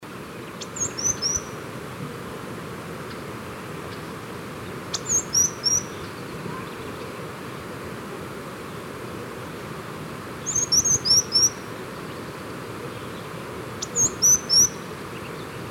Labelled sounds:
White-winged Tanager (Piranga leucoptera)
- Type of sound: song
- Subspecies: ardens
- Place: Santo Domingo: Chiriboga road at Río los Dos Rios, Ecuador
- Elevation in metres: 1165
- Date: 1992-09-19